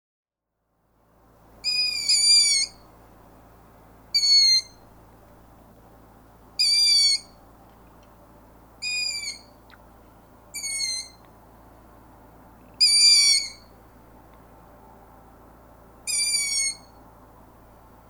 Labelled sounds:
Long-eared Owl (Asio otus)
- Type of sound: begging call
- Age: juvenile
- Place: Elverum, Hedmark, Norway
- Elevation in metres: 200
- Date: 2014-06-23 23:55